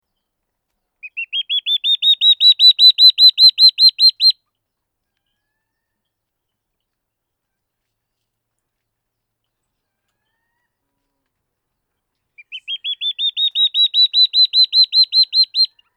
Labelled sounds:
Crescent-faced Antpitta (Grallaricula lineifrons)
- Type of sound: song
- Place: Acanama, Loja, Ecuador
- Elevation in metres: 3300
- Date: 2013-02-01 08:45
- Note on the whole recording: songs from the same bird as in XC120782, in response to playback